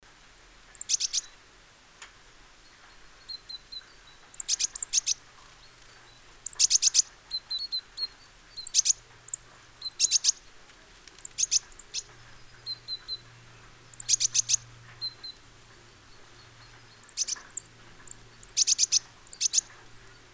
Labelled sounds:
Great Tit (Parus major)
- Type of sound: call
- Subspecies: major
- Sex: male
- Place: Warszawa, Wisła przy ul. Odkryta, Poland
- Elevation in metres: 80
- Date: 2013-02-08 12:00
- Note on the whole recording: Recorded with Nokia phone headset within parabola 30m